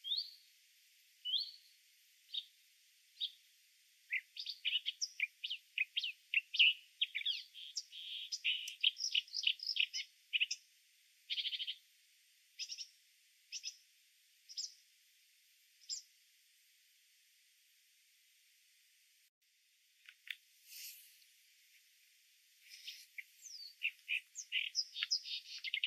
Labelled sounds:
Marsh Warbler (Acrocephalus palustris)
- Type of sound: song